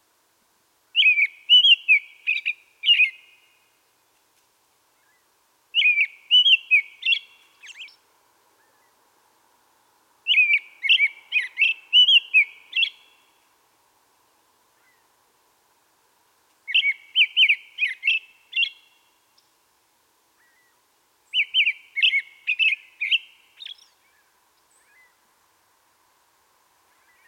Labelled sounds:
American Robin (Turdus migratorius)